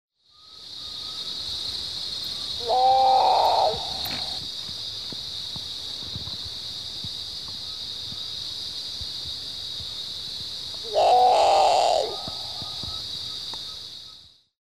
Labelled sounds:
Great Potoo (Nyctibius grandis)
- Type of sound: song
- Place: Barão de Melgaço, RPPN SESC Pantanal, Brazil
- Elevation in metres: 180
- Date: 2006-08-15 22:10